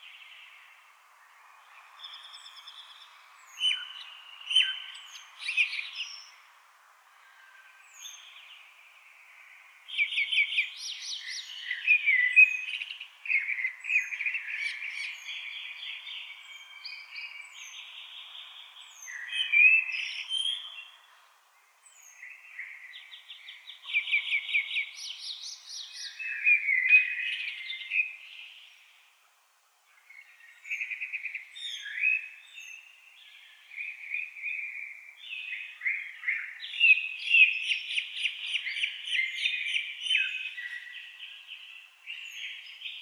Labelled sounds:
Chinese Blackbird (Turdus mandarinus)